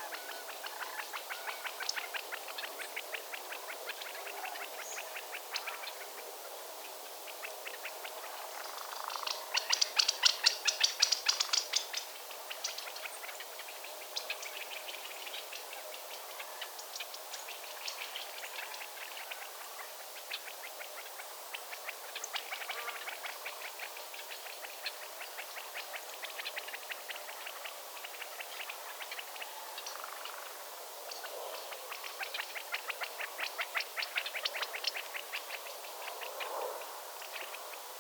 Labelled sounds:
California Quail (Callipepla californica)
- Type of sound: call